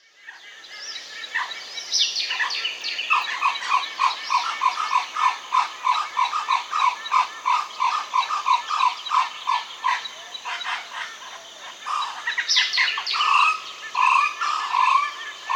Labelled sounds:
Blue-winged Kookaburra (Dacelo leachii)
- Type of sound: song
- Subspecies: leachii
- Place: Kakadu National Park (near Kakadu), Northern Territory, Australia
- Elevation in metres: 10
- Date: 2012-08-15 07:00